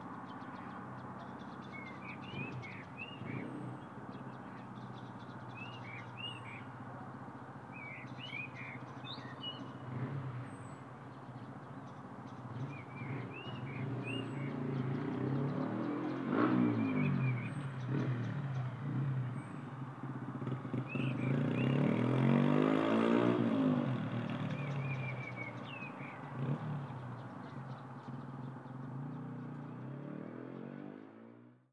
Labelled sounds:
Common Blackbird (Turdus merula)